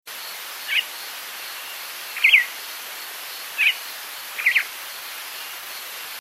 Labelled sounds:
Violet-backed Starling (Cinnyricinclus leucogaster)
- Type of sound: song
- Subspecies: verreauxi
- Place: Mkuze Game Reserve, South Africa
- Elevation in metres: 200
- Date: 2010-01-03 18:16